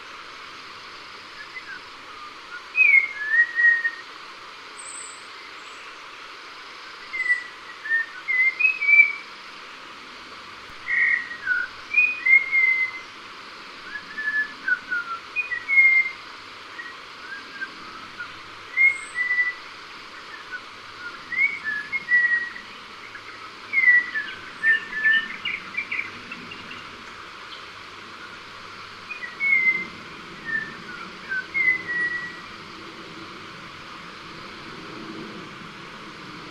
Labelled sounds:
Malabar Whistling Thrush (Myophonus horsfieldii)
- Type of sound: call